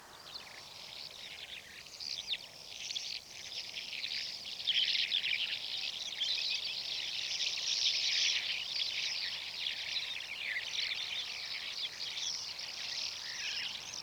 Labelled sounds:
Calandra Lark (Melanocorypha calandra)
- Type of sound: call, flight call
- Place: Mas Chauvet / ISTRES, France
- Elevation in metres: 30
- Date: 2021-11-21 10:00